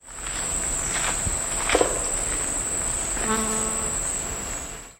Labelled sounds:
Red-necked Woodpecker (Campephilus rubricollis)
- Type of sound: drumming
- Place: Rio Grande forest reserve, Bolívar, Venezuela
- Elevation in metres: 160
- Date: 2010-05-11 00:00